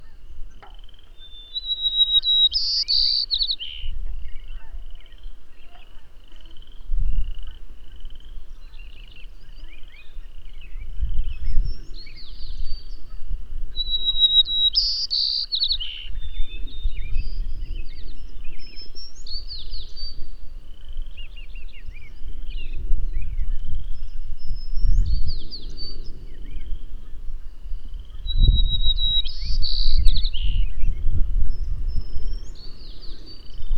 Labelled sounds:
White-crowned Sparrow (Zonotrichia leucophrys)
- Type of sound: song
- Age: adult
- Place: "the Fen", near Churchill Northern Studies Centre, Manitoba, Canada
- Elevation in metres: 30
- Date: 2010-06-13 12:59